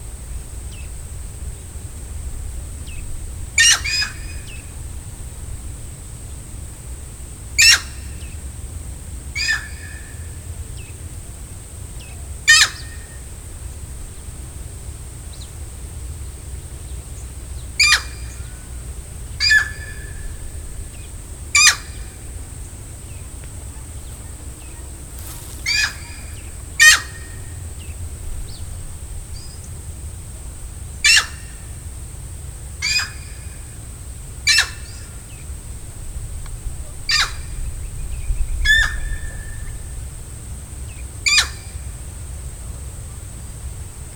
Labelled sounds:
Giant Wood Rail (Aramides ypecaha)
- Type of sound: call